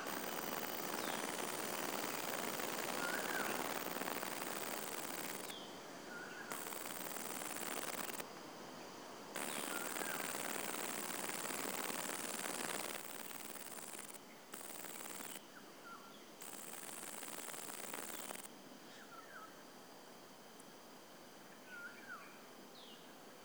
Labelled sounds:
Conocephalus melaenus
- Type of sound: calling song